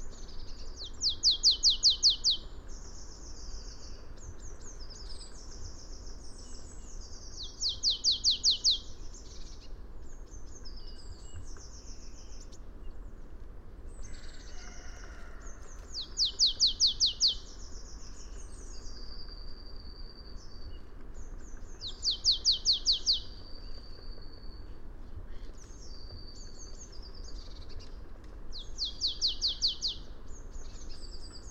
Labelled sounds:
Marsh Tit (Poecile palustris)
- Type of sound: song